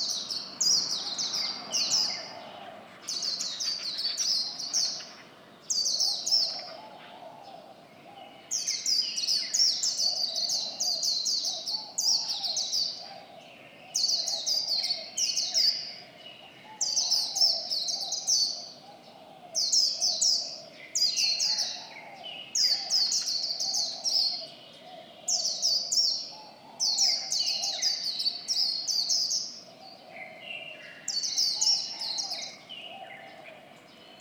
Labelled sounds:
Swinhoe's White-eye (Zosterops simplex)